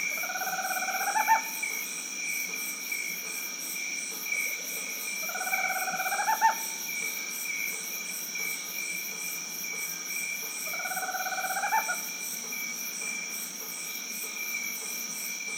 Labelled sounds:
Tropical Screech Owl (Megascops choliba)
- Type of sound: song